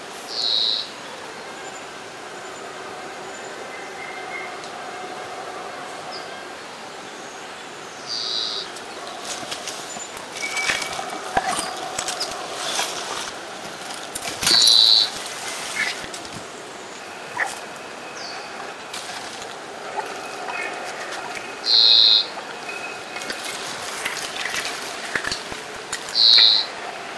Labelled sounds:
White-crowned Manakin (Pseudopipra pipra)
- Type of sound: song
- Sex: male
- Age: adult
- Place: Reserva Natural da Vale - Linhares, Espirito Santo, Brazil
- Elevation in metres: 70
- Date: 2019-10-18 9:22